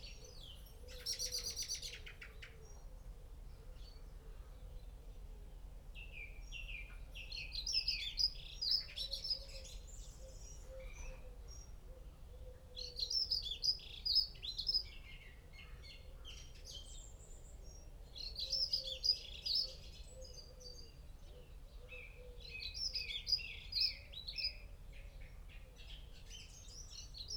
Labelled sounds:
Dunnock (Prunella modularis)
- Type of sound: call, song
- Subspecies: occidentalis
- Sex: male
- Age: adult
- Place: Ryedale District (near Helperthorpe), North Yorkshire, England, United Kingdom
- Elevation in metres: 80
- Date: 2023-02-06 08:05